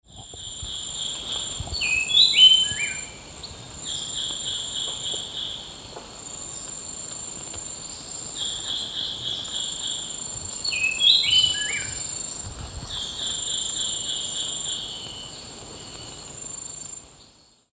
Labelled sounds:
White-breasted Wood Wren (Henicorhina leucosticta)
- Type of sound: song
- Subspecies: inornata
- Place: Esmeraldas: Playa de Oro, village and vicinity, Río Santiago, Ecuador
- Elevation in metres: 65
- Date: 1999-11-07